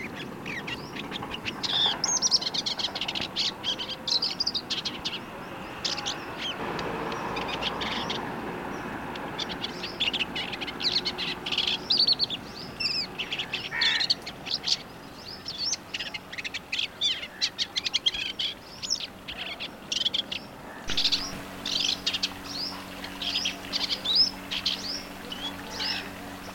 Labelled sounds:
Sykes's Warbler (Iduna rama)
- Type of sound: song
- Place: Rann Riders, India
- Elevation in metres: 30
- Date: 2012-02-25 11:45
- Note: One in small trees lining pond at the resort